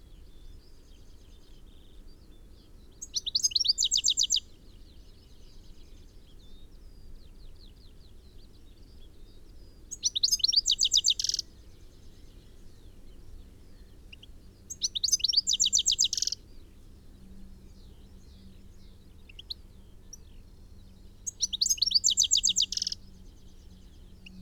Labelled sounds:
European Goldfinch (Carduelis carduelis)
- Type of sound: call